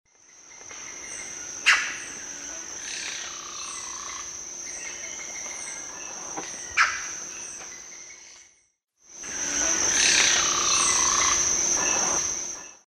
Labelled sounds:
Red-rumped Cacique (Cacicus haemorrhous)
- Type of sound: call, song, calls
- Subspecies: haemorrhous
- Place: Napo: 'Gareno (Guaponi) Lodge', Ecuador
- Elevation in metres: 480